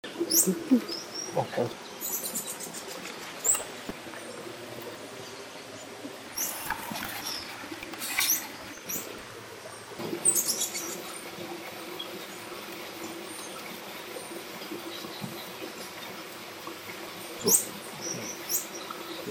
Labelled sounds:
Rufous-breasted Hermit (Glaucis hirsutus)
- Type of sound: song
- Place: RPPN Pedra D'Anta, Lagoa dos Gatos-PE, Pernambuco, Brazil
- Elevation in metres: 600
- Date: 2018-08-04 9:01